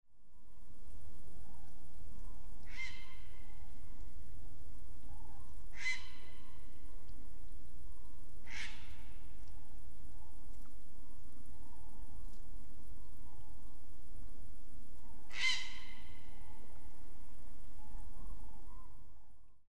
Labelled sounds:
Grey Heron (Ardea cinerea)
- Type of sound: flight call
- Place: Akcja Siemianowka Bird Ringing Station (near Siemianowka), Podlaskie Voivodeship, Poland
- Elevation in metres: 150
- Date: 2021-09-13 19:30